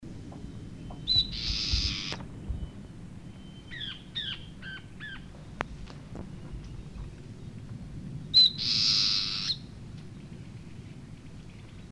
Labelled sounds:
Ochre-rumped Antbird (Drymophila ochropyga)
- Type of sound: song?
- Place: nr Nova Friburgo, Tres Picos Park, Brazil
- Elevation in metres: 1300
- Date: 2006-09-26 10:00